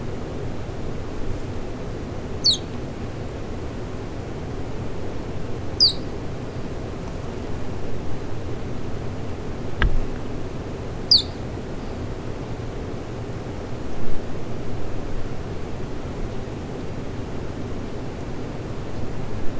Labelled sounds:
Line-fronted Canastero (Asthenes urubambensis)
- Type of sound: call
- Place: Keara, La Paz, BO, Bolivia
- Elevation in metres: 4100
- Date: 2006-09-30 10:00